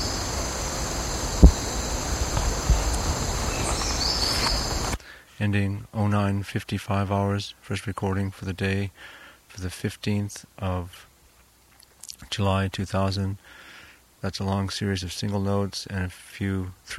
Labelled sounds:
White-lored Tyrannulet (Ornithion inerme)
- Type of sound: song